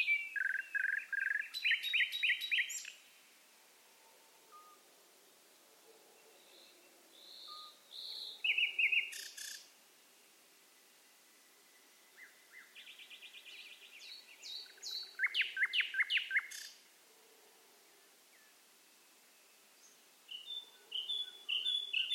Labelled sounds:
Common Nightingale (Luscinia megarhynchos)
- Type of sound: song